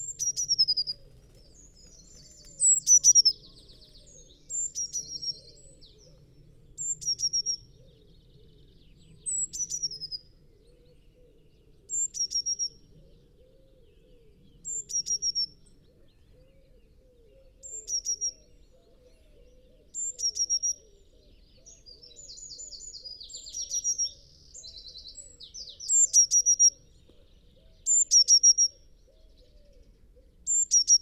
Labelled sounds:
Eurasian Blue Tit (Cyanistes caeruleus)
- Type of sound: call, song
- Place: Ryedale District (near Helperthorpe), North Yorkshire, England, United Kingdom
- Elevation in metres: 80
- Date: 2017-04-02 06:31